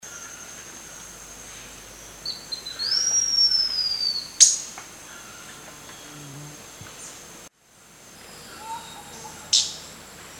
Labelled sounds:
Red-capped Manakin (Ceratopipra mentalis)
- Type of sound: call, song
- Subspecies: minor
- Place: Esmeraldas: Canandé Botrosa Road end, Ecuador
- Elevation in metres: 350
- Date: 2004-10-29 12:20